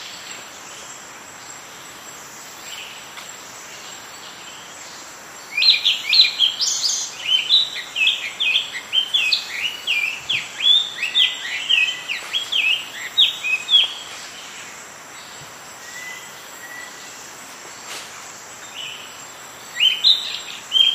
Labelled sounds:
Green-backed Flycatcher (Ficedula elisae)
- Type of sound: song